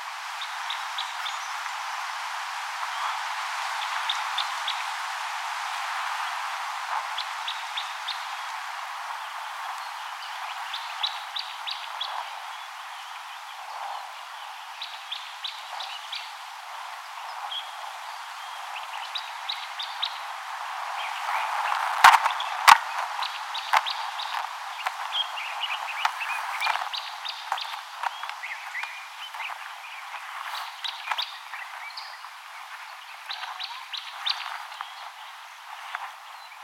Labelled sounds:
Grey-backed Camaroptera (Camaroptera brevicaudata)